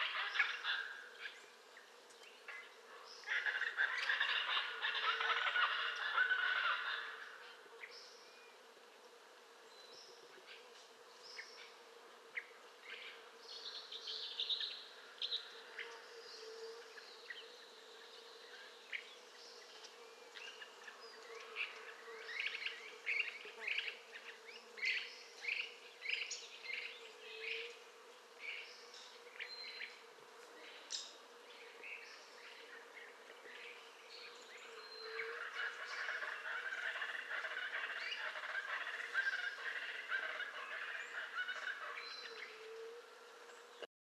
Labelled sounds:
Rufous-bellied Chachalaca (Ortalis wagleri)
- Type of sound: call